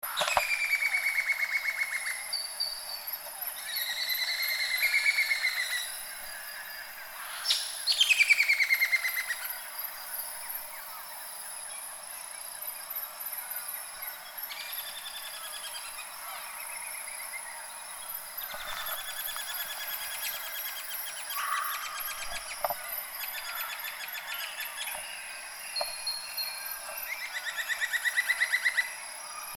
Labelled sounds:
Straight-billed Woodcreeper (Dendroplex picus)
- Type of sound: song
- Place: Purus River, Boca do Acre, State of Amazonas, Brazil
- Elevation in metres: 150
- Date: 2017-07-22 07:00
- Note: FCF02295 - Fonoteca Casa da Floresta